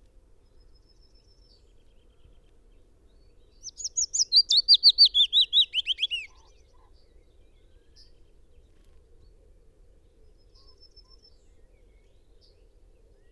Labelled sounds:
Willow Warbler (Phylloscopus trochilus)
- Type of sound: song